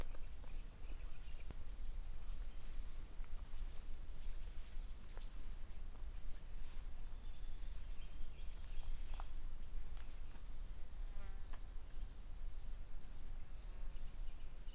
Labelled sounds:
Yellow-browed Warbler (Phylloscopus inornatus)
- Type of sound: call
- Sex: male
- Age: adult
- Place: Doi Ang Khang, North Western Thailand, Thailand
- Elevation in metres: 1400
- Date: 2023-11-07 10:00